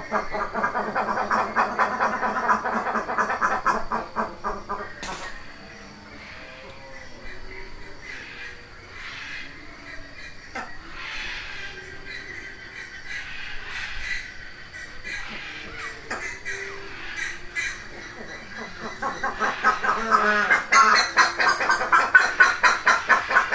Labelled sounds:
Buff-necked Ibis (Theristicus caudatus)
- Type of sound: dawn song